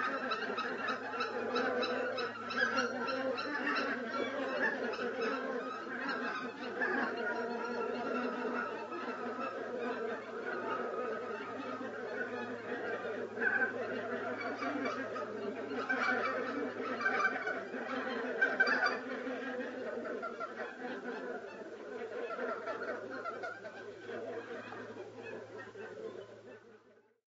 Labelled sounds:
Greater White-fronted Goose (Anser albifrons)
- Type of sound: call